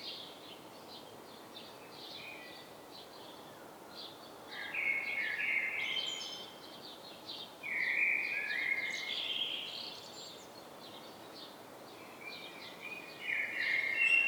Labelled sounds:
Common Blackbird (Turdus merula)
- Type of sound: song